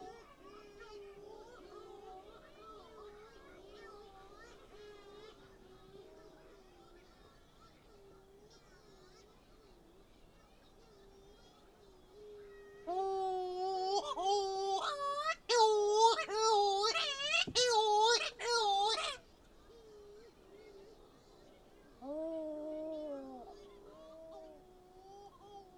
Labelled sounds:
Scopoli's Shearwater (Calonectris diomedea)